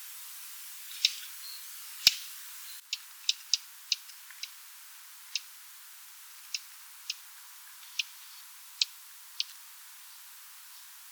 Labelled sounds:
Dusky Warbler (Phylloscopus fuscatus)
- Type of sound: alarm call, call
- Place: SYDSPISSEN, Tromsø, Troms og Finnmark, Norway
- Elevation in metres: 15
- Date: 2021-10-02 10:00
- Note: Zoom F6 Telinga ab 5 meters away in Red-current bushes, bird was hiding in dense vegetation. +14C and little wind